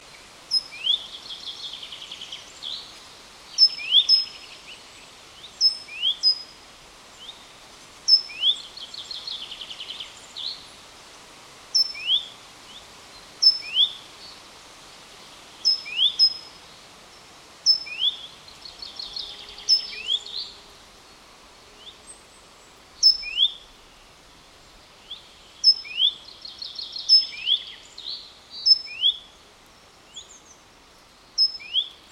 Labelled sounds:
Great Tit (Parus major)
- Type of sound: song
- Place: Quinçay, Vienne, Nouvelle-Aquitaine, France
- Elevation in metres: 130
- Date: 2018-06-11 15:00
- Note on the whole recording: Mixed forest (here mainly oaks)